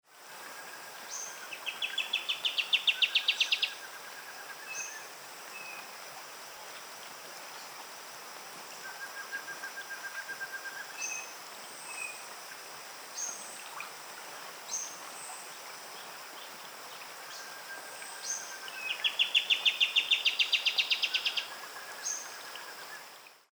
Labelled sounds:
Pacific Antwren (Myrmotherula pacifica)
- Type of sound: song
- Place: Parque Nacional Natural Utría, Choco, Colombia
- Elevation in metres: 20
- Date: 2017-01-28 06:23
- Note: Habitat: mangrove, primary forest